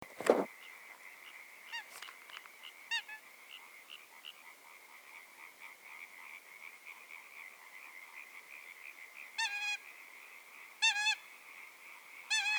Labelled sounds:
Eurasian Coot (Fulica atra)
- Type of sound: flight call, song
- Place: Ostholstein (near Stockelsdorf), Schleswig-Holstein, Germany
- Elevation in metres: 20
- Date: 2014-05-08 22:40
- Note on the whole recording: in background common treefrogs are singing the bird circulating above the area habitat: fen, Lowland moore renatured